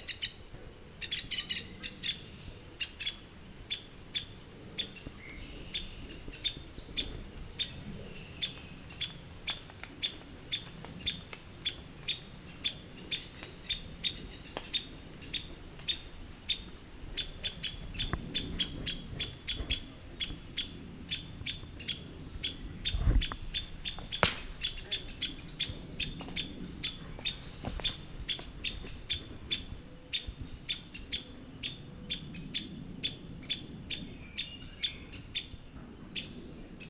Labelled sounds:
Downy Woodpecker (Dryobates pubescens)
- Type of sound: alarm call